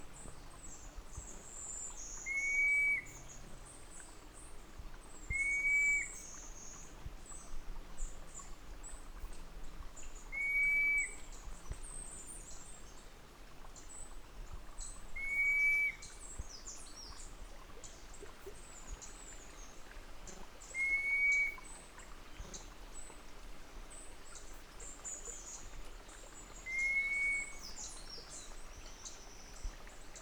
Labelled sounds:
Bicolored Antpitta (Grallaria rufocinerea)
- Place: Villamaría, Caldas, Colombia
- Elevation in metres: 3100
- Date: 2021-02-17 09:30